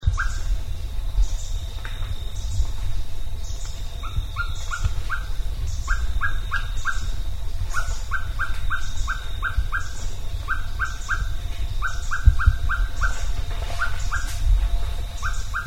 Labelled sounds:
Blackish Tapaculo (Scytalopus latrans)
- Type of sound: song
- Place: San Bernardo (Cundinamarca), Colombia
- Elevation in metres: 2500
- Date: 2008-08-03 06:00